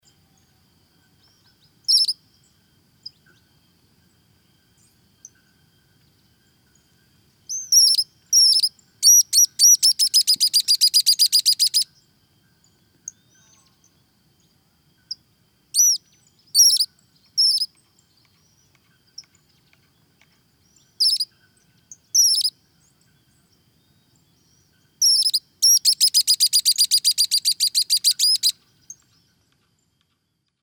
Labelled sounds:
Social Flycatcher (Myiozetetes similis)
- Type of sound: call, song
- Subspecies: pallidiventris
- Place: Reserva Volta Velha, Itapoá, SC, Brazil
- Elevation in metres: 10
- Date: 2002-08-29 13:52
- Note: Open area in lowland forest. Two birds on the tops of two trees